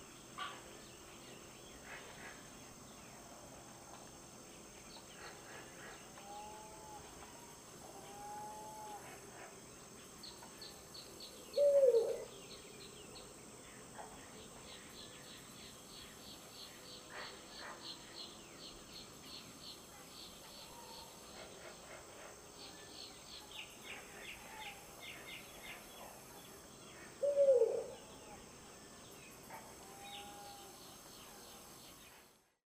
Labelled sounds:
Barred Owl (Strix varia)
- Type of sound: call